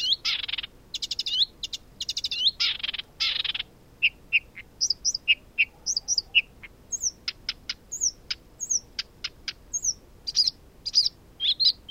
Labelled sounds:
Blyth's Reed Warbler (Acrocephalus dumetorum)
- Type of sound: song